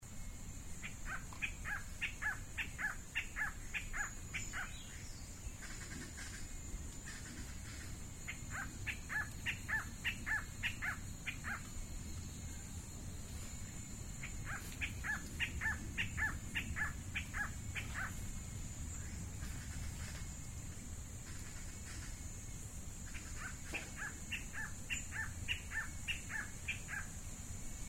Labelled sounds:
Jet Antbird (Cercomacra nigricans)
- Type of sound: song
- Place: Bellavista Reserve, Victoria, Caldas, Colombia
- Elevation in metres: 360
- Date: 2011-07-28 13:00